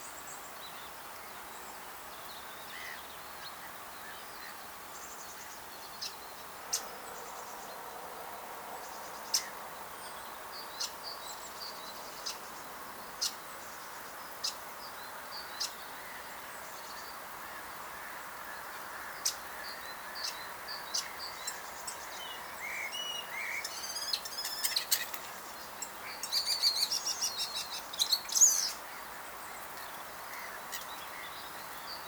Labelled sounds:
Common Starling (Sturnus vulgaris)